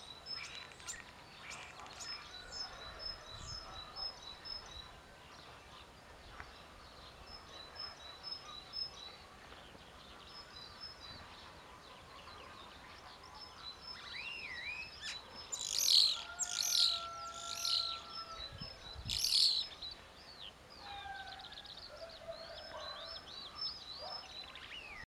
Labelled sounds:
Common Starling (Sturnus vulgaris)
- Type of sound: song